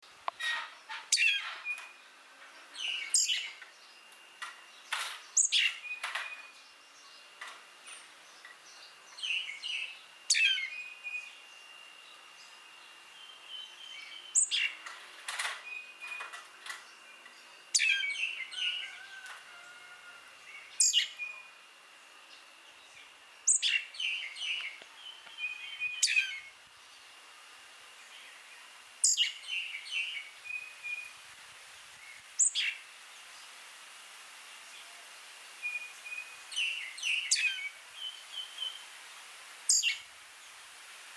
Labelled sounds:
Red-legged Thrush (Turdus plumbeus)
- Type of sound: call
- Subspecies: rubripes
- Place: La Habana, Boyeros, La Habana, Cuba
- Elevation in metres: 60
- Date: 2017-02-21 06:00